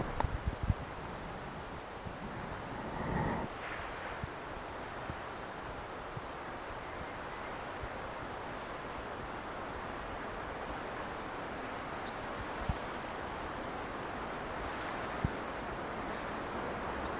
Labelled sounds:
Meadow Pipit (Anthus pratensis)
- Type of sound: call
- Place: Gedser, Kroghage, Denmark
- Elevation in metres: 3
- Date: 2017-11-05 07:25
- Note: In the field listing with the 'naked ear' I ID this a rock pipit, however here listing to it afterwards it does sound like a meadow pipit. I would not surprised if some one suggest it is in fact a rock pipit